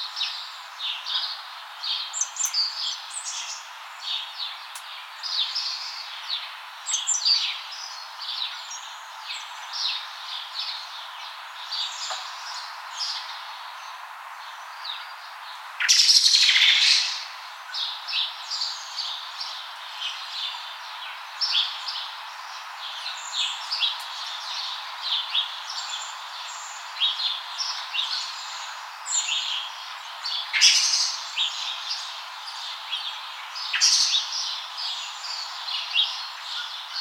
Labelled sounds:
House Sparrow (Passer domesticus)